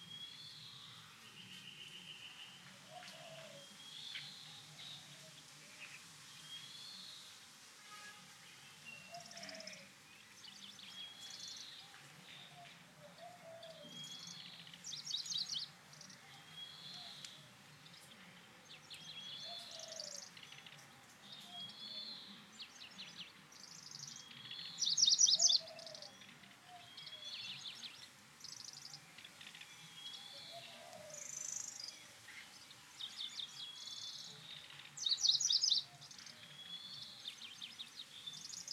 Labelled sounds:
Pallas's Grasshopper Warbler (Helopsaltes certhiola)
- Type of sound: subsong